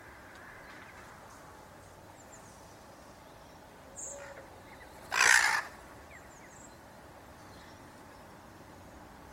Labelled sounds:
Western Jackdaw (Coloeus monedula)
- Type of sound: call
- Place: Brederolaan, Eindhoven, Noord-Brabant, Netherlands
- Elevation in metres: 20
- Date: 2021-09-25 07:26